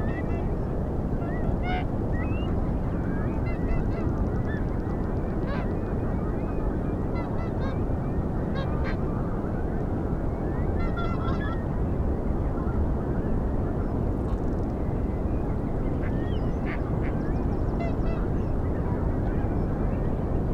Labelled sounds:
Whooper Swan (Cygnus cygnus)